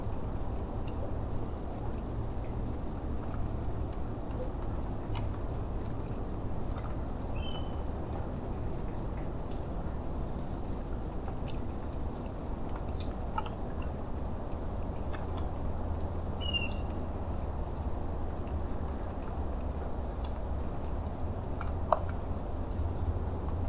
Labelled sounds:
European Golden Plover (Pluvialis apricaria)
- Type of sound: nocturnal flight call
- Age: adult
- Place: Great Britain (near Huddersfield), West Yorkshire, England, United Kingdom
- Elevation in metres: 150
- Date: 2021-02-06 04:00
- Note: 2 calls heard during heavy rain